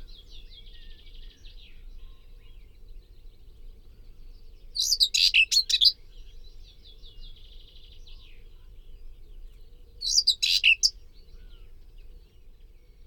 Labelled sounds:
Common Whitethroat (Curruca communis)